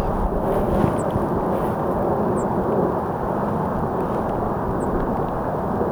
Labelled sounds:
Savannah Sparrow (Passerculus sandwichensis)
- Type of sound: call, flight call
- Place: Griffith Park (near Los Angeles), Los Angeles County, California, United States
- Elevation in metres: 300
- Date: 2022-11-05 08:00